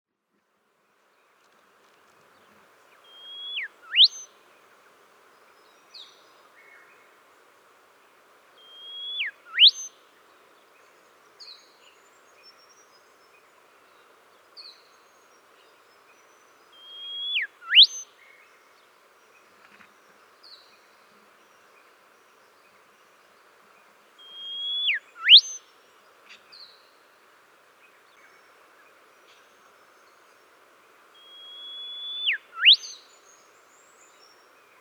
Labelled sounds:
Olive Whistler (Pachycephala olivacea)
- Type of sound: song
- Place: Forth, Devonport City Council, Tasmania, Australia
- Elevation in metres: 50
- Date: 2019-09-26 08:30